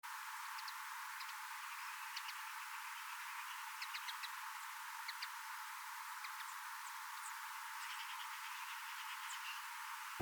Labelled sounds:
Common Linnet (Linaria cannabina)
- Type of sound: flight call
- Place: Elbrusskiy rayon, Kabardino-Balkarskaya Republits, Russian Federation
- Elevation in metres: 900
- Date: 2016-10-11 07:00